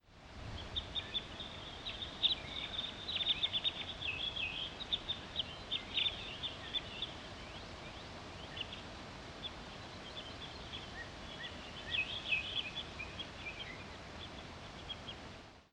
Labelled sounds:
Parrot Crossbill (Loxia pytyopsittacus)
- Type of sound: flight call
- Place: Lycksele Municipality, Västerbottens län, Sweden
- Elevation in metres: 220
- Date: 2020-06-23 08:00